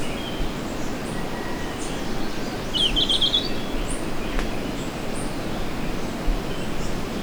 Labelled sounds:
Choco Tyrannulet (Zimmerius albigularis)
- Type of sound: dawn song
- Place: Distrito Metropolitano de Quito, Pichincha, Parroquia Nanegalito, Nueva Granada, Hacienda Los Yumbos, Ecuador
- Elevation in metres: 1600
- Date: 2024-04-06 06:16